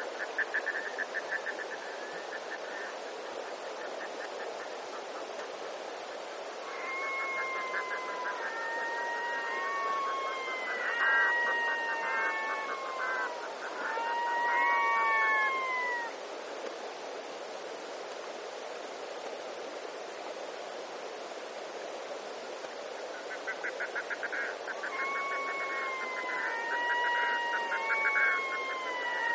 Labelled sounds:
Red-throated Loon (Gavia stellata)
- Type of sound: call